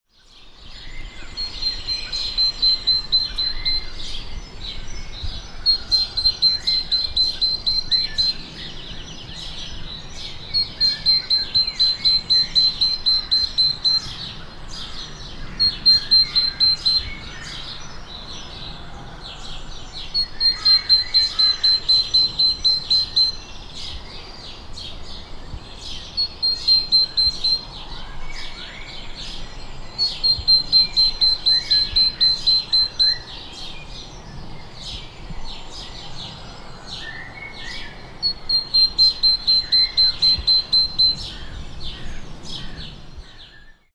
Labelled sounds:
Great Tit (Parus major)
- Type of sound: song
- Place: Margencel, Jouvernex (Haute-Savoie), France
- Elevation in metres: 460
- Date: 2013-05-05
- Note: willow-tit like song